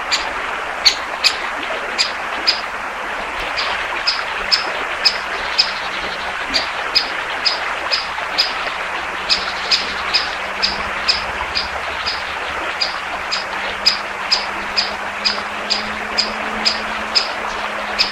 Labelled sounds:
Great Spotted Woodpecker (Dendrocopos major)
- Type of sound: call